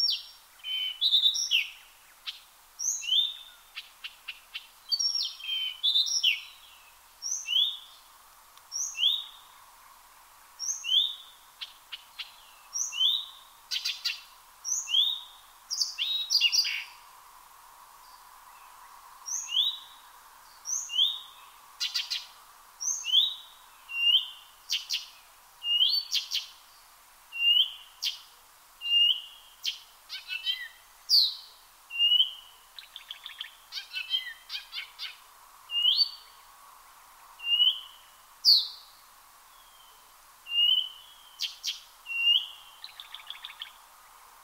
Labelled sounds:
Blyth's Reed Warbler (Acrocephalus dumetorum)